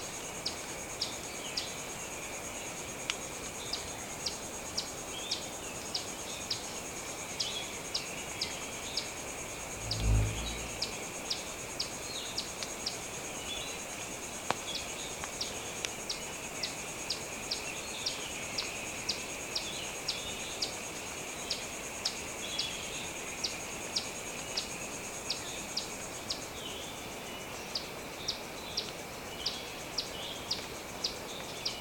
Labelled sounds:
Common Bush Tanager (Chlorospingus flavopectus)